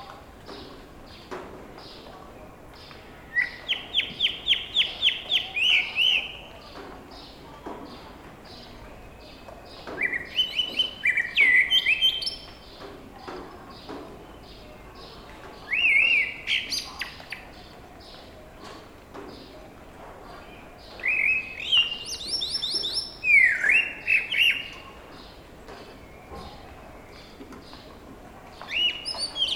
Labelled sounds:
Chinese Blackbird (Turdus mandarinus)
- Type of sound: song